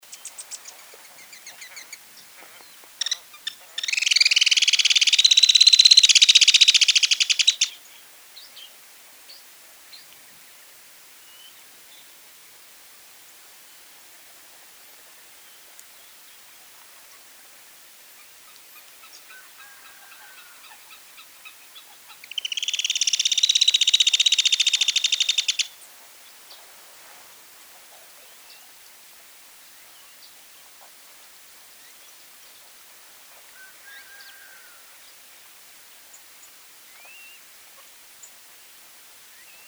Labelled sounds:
Buff-breasted Earthcreeper (Upucerthia validirostris)
- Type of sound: song
- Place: Mirador area N Ondores, Lago Junin, Junin dept., Peru
- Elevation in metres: 4200
- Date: 2012-06-14 07:05
- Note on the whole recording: Response to playback from Birds of Bolivia DVD, bird approached closely, hopping up on rocks about 1m up around Mirador. One song cut off as it paused to preen. Photo: